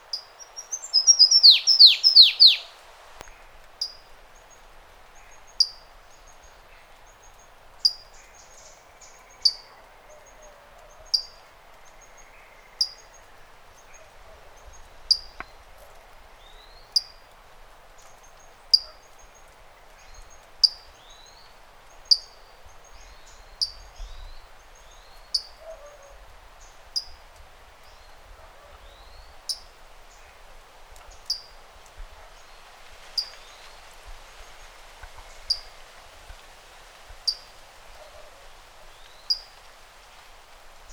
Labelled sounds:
Flavescent Warbler (Myiothlypis flaveola)
- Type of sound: canto/chamado